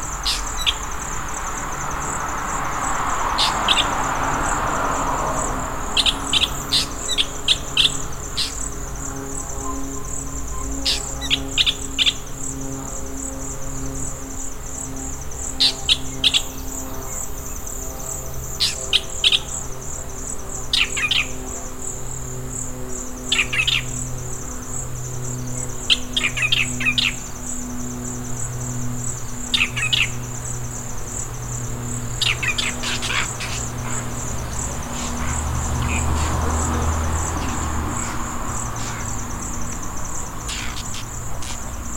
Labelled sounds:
Fork-tailed Drongo (Dicrurus adsimilis)
- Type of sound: alarm call